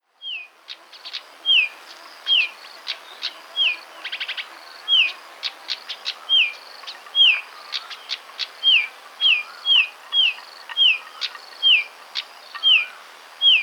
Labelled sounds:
Pied Bush Chat (Saxicola caprata)
- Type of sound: call
- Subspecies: burmanicus
- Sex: male
- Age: adult
- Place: Wat Yai Paddyfields, Wiang Kaen District, Chiang Rai, Thailand
- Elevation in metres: 360
- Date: 2023-04-24 18:13
- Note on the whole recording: Male perched 2m off ground on bare branch of large tamarind tree ~5m from microphone